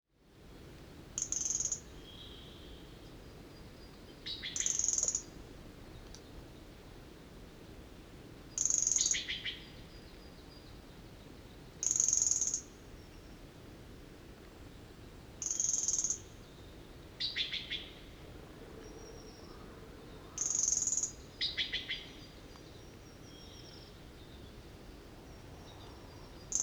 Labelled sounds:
Blue-fronted Redstart (Phoenicurus frontalis)
- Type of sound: call
- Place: near Mangengoth, Helambu region, Nepal
- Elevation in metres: 3300
- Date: 2023-03-09 09:00